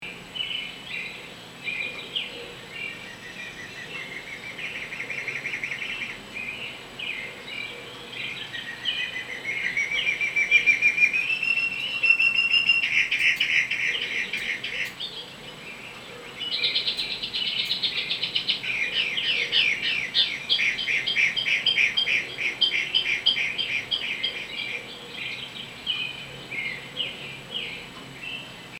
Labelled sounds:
Chalk-browed Mockingbird (Mimus saturninus)
- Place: Km 04 - Laurentino - Santa Catarina, Brazil
- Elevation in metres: 350
- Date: 2008-11-02 09:00